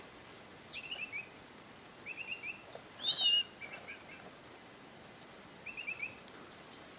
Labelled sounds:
Piratic Flycatcher (Legatus leucophaius)
- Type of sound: call, song
- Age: adult
- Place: Fazenda São Miguel, Itajá, Goiás, Brazil
- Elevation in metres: 550
- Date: 2024-01-17 17:38
- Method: in the hand